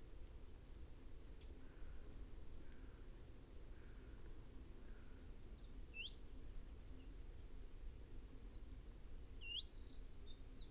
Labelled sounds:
Willow Warbler (Phylloscopus trochilus)
- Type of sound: call